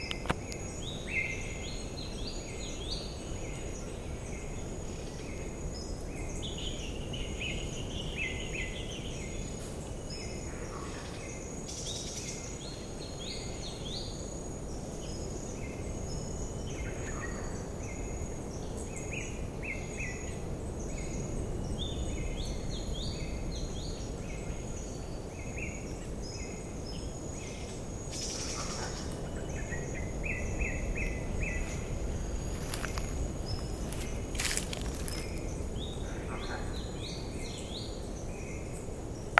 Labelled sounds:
Violet Cuckoo (Chrysococcyx xanthorhynchus)
- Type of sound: song
- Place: Alas Purwo National Park, Indonesia
- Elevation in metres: 5
- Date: 2016-09-04 16:00